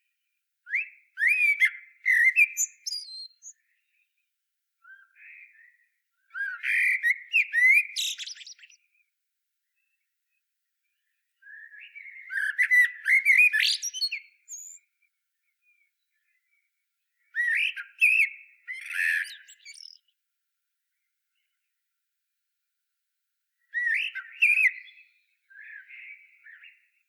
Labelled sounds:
Common Blackbird (Turdus merula)
- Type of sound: song